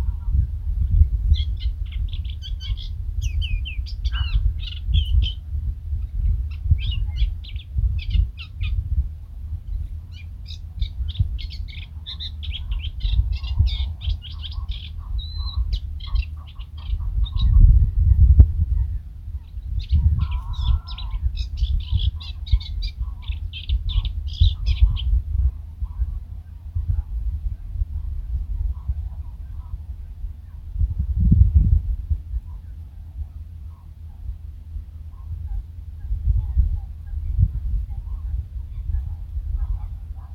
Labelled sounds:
Moustached Warbler (Acrocephalus melanopogon)
- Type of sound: song